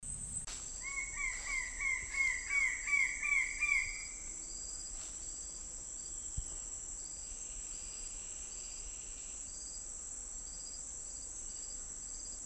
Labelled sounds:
King Bird-of-paradise (Cicinnurus regius)
- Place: Nimbokrang, Papua, New Guinea, Indonesia